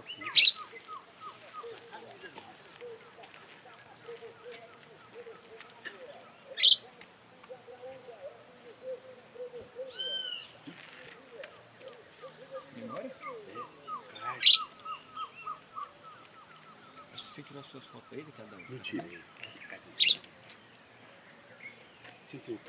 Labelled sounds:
Orange-fronted Yellow Finch (Sicalis columbiana)
- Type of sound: song